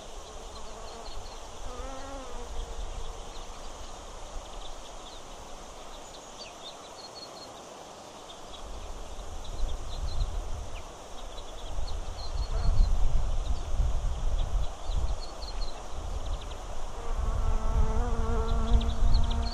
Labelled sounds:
Red Crossbill (Loxia curvirostra)